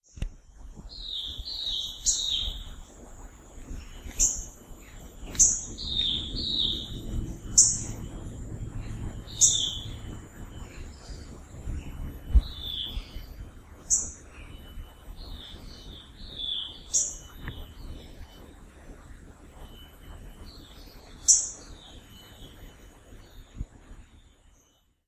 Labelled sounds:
Arctic Warbler (Phylloscopus borealis)
- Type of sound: call
- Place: Central Catchment Nature Reserve, Singapore
- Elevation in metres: 15
- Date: 2012-10-28 09:30